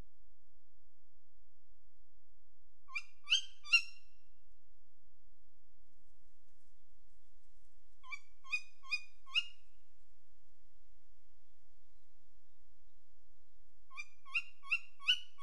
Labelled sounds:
Tawny Owl (Strix aluco)
- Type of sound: call